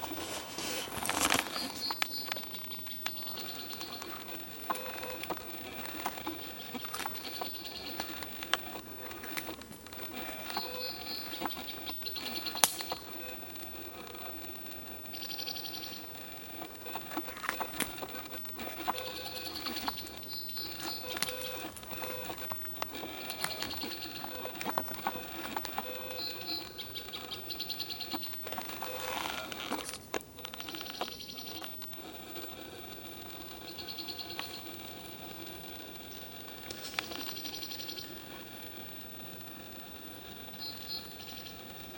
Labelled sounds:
Two-barred Crossbill (Loxia leucoptera)
- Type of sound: song